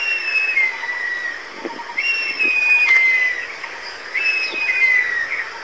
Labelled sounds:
Crested Honey Buzzard (Pernis ptilorhynchus)
- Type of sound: call
- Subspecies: torquatus
- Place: Lorong Gopeng Taman Golf, Ipoh Negeri Perak, Malaysia
- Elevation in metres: 50
- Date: 2011-03-09 10:00